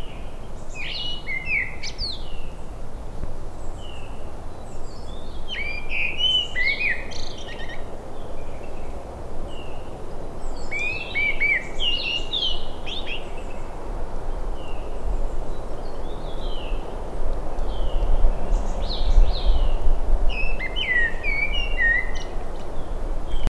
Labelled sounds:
Grey-winged Blackbird (Turdus boulboul)
- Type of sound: song